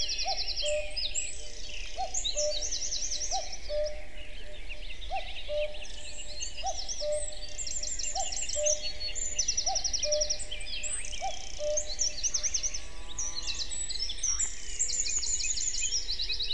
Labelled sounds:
Common Cuckoo (Cuculus canorus)